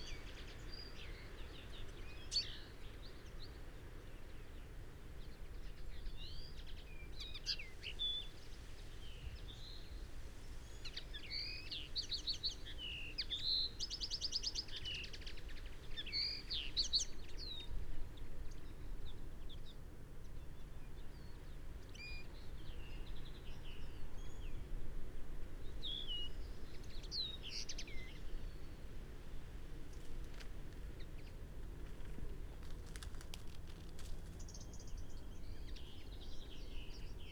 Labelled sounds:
Common Linnet (Linaria cannabina)